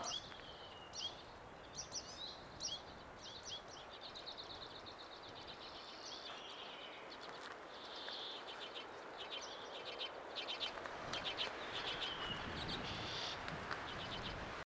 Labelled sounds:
Arctic Redpoll (Acanthis hornemanni)
- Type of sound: call, song
- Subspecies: exilipes
- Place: Vestre Jakobselv, Vadsø, Troms og Finnmark, Norway
- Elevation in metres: 30
- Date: 2022-05-18 08:30